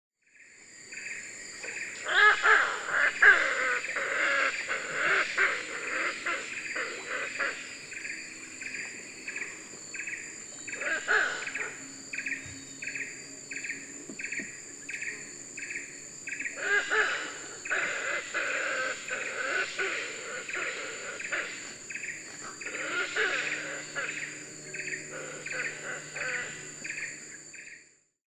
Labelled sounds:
Black Hornbill (Anthracoceros malayanus)
- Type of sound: call
- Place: Lower Kinabatangan River, Sabah, Borneo, Malaysia
- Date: 2017-02-11 16:30